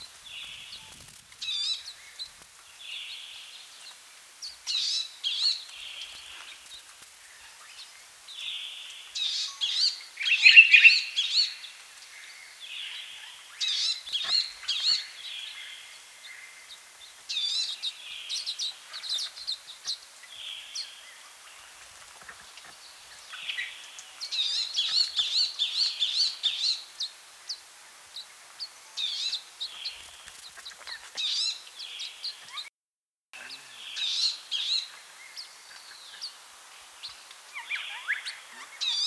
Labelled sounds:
Palestine Sunbird (Cinnyris osea)